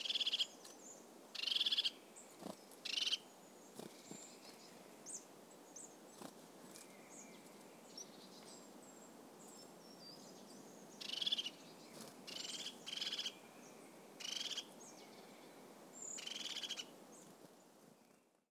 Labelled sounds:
European Crested Tit (Lophophanes cristatus)
- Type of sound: alarm call